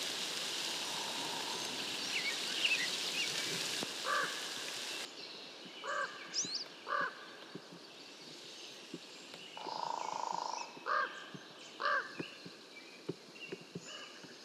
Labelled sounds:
Northern Raven (Corvus corax)
- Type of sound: call